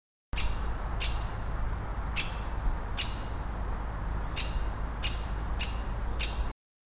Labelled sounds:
Great Spotted Woodpecker (Dendrocopos major)
- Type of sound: call
- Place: Bad Sebastiansweiler, Baden-Württemberg, Germany
- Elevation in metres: 500
- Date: 2011-07-24 19:50